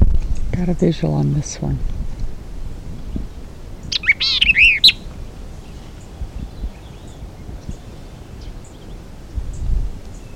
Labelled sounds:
White-eyed Vireo (Vireo griseus)
- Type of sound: song